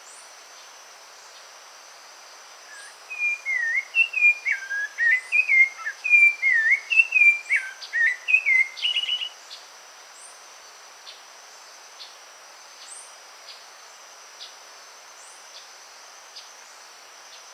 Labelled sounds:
Rufous-bellied Thrush (Turdus rufiventris)
- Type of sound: song